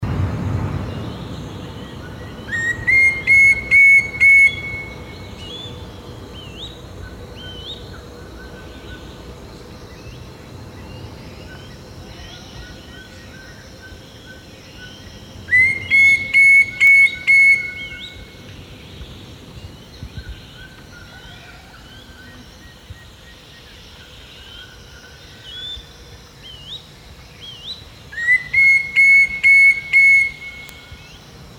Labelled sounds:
Ringed Woodpecker (Celeus torquatus)
- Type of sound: song
- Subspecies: occidentalis
- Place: Orellana: 'Maxus' road km 37 (27 km SSE Pompeya), Ecuador
- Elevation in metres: 250
- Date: 1994-07-20 6:10